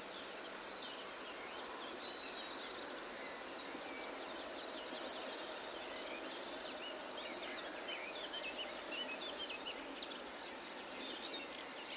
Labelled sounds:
Savi's Warbler (Locustella luscinioides)